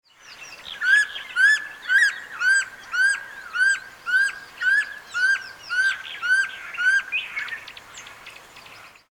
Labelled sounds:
Common Scimitarbill (Rhinopomastus cyanomelas)
- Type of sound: song
- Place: Gwabi River Lodge, Kafue River, Zambia
- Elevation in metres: 380
- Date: 2021-12-23